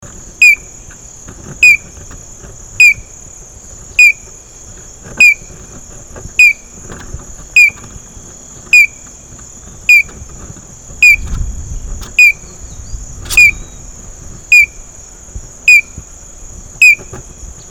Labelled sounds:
Collared Crescentchest (Melanopareia torquata)
- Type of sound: song
- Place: Belo Horizonte, Minas Gerais, Brazil
- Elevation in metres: 1400
- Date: 2013-12-18 10:30